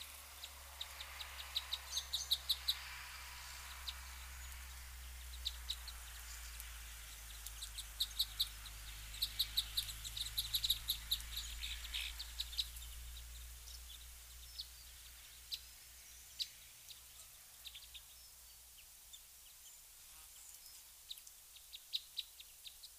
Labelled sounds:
Red Crossbill (Loxia curvirostra)